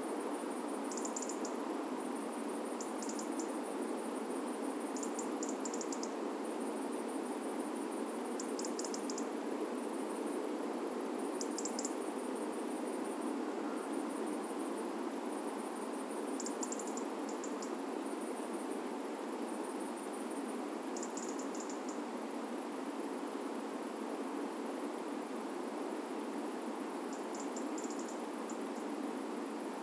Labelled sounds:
European Robin (Erithacus rubecula)
- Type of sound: call